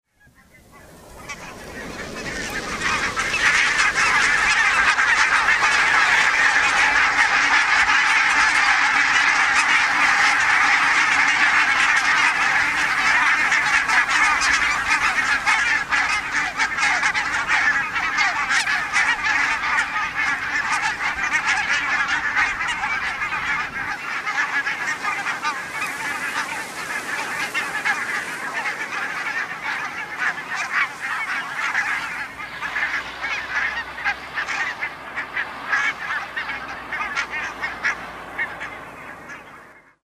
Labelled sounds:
Barnacle Goose (Branta leucopsis)
- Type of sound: call
- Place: Nationalpark Vadehavet (near Højer), Tønder Municipality, Denmark
- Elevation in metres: 0
- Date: 2014-11-15 11:30
- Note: habitat: wet, grazed meadows behaviour: about 1000 birds departing weather: very windy